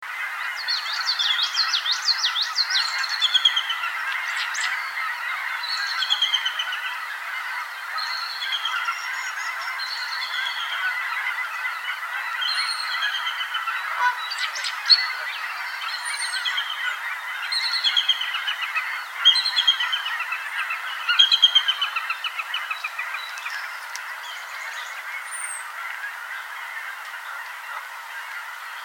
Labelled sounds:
Bald Eagle (Haliaeetus leucocephalus)
- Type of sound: call
- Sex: female, male
- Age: adult
- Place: Tualatin River NWR, Washington County, Oregon, United States
- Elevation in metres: 40
- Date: 2019-04-14 13:40
- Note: Recording amplified. High pass filter used. Pair perched together calling back and forth